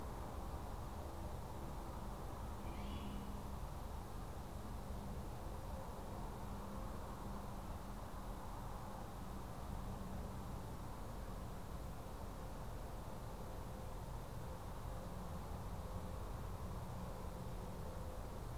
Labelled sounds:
Great Horned Owl (Bubo virginianus)
- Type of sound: begging call, call
- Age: juvenile
- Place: McMaster Forest (near Hamilton), Hamilton Division, Ontario, Canada
- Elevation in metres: 120
- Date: 2019-09-27 00:05
- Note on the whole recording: Juvenile begging behaviour